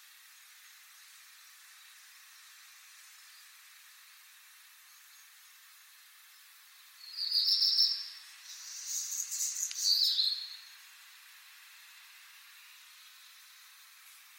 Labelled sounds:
Black Redstart (Phoenicurus ochruros)
- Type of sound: song